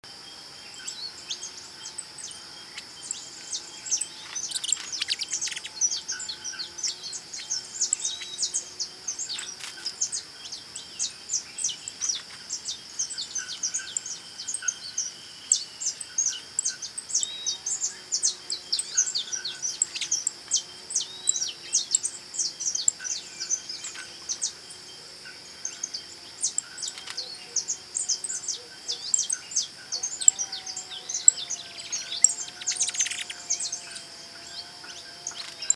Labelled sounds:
Saffron Finch (Sicalis flaveola)
- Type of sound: call, song
- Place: Reserva Volta Velha, Itapoá, SC, Brazil
- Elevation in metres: 0
- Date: 2002-08-29 11:12
- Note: cleared area in restinga forest - natural sounds of four birds